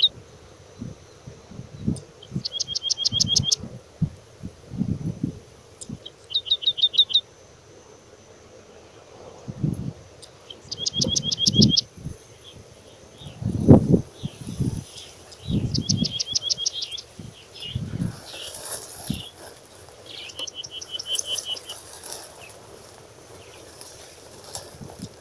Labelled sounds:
Grass Wren (Cistothorus platensis)
- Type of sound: song